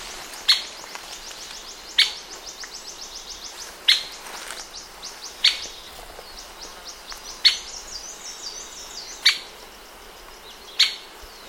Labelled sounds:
Great Spotted Woodpecker (Dendrocopos major)
- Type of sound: call
- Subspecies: beicki
- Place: Foping Nature Reserve, Qinling Mountains, Shaanxi, China
- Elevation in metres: 1600
- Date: 2015-05-27 11:30